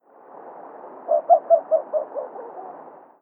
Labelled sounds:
White-throated Tapaculo (Scelorchilus albicollis)
- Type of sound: song
- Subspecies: albicollis
- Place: G-21 -- Curva 20, Chile
- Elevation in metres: 1900
- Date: 2019-08-25 11:30